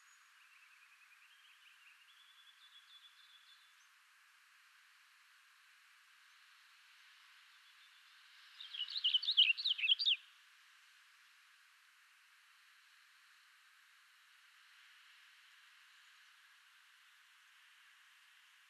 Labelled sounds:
Cassin's Finch (Haemorhous cassinii)
- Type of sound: song